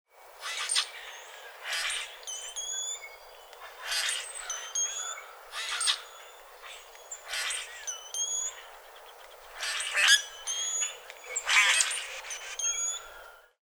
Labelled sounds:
Common Grackle (Quiscalus quiscula)
- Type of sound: call
- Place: Elkins Park, United States
- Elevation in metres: 50
- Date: 2013-03-24 09:10